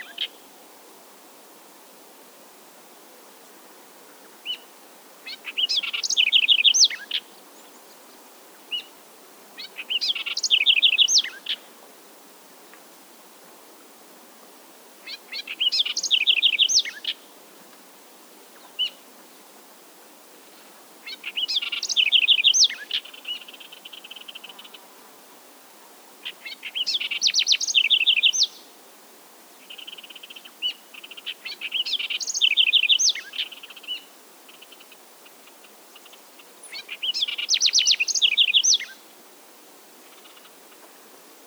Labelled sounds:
House Wren (Troglodytes aedon)
- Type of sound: song